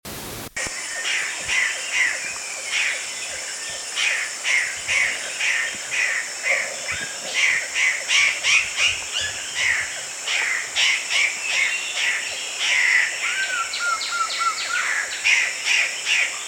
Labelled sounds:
Bornean Bristlehead (Pityriasis gymnocephala)
- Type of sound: call
- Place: Sabah; Danum Valley Conservation Area, Malaysia
- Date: 2002-01-09